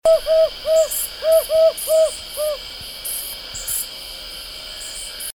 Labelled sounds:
Bare-shanked Screech Owl (Megascops clarkii)
- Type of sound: call
- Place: Cerro Colorado, Comarca Ngobe-Bugle (formerly Chiriqui province), Panama
- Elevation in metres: 1600
- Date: 2012-08-18 19:30